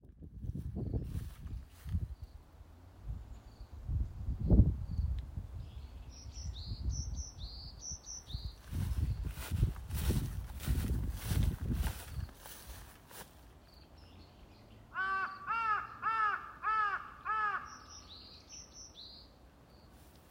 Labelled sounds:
Varied Tit (Sittiparus varius)
- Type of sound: song
- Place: Ichikikushikino, Kagoshima, Japan
- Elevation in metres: 40
- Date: 2021-04-11 15:30
- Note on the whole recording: Observed this tiny bird from 20m, perched 8m high in a Chinaberry tree at the edge of a broadleaf forest.Natural vocalisation, unedited. it seemed very happy